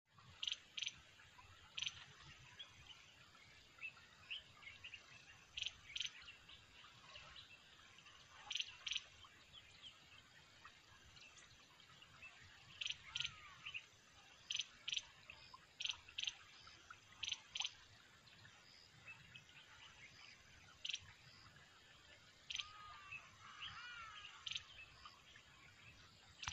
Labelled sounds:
Winding Cisticola (Cisticola marginatus)
- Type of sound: call
- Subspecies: suahelicus
- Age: adult
- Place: Rombo (near Laset), Loitokitok, Kajiado County, Kenya
- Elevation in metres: 1500
- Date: 2021-01-09 18:40
- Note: bird on top of reeds